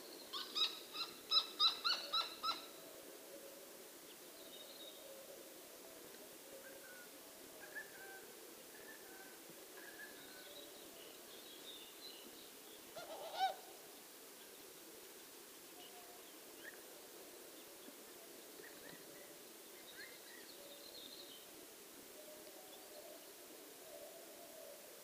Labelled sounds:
White-winged Dove (Zenaida asiatica)